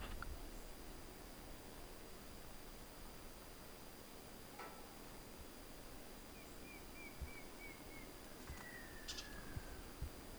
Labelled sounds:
Montezuma Quail (Cyrtonyx montezumae)